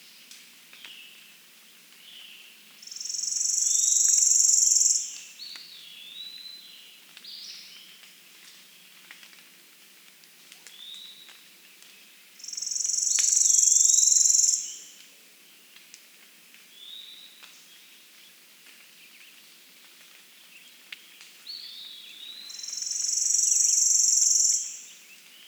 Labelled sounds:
Worm-eating Warbler (Helmitheros vermivorum)
- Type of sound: song